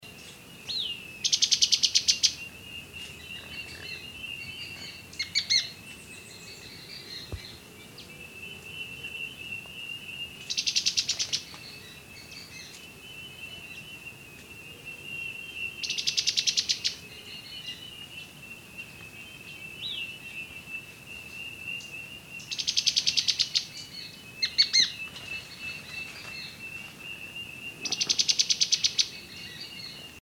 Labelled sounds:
White-throated Tyrannulet (Mecocerculus leucophrys)
- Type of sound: call
- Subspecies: montensis
- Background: Synallaxis fuscorufa (song), Elaenia frantzii (call)
- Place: Magdalena: San Lorenzo ridge, Sierra Nevada de Santa Marta, Colombia
- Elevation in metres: 2580
- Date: 2007-02-06 07:15
- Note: Humid forest. Krabbe (2008) cut 5. Tape reference: A 660-671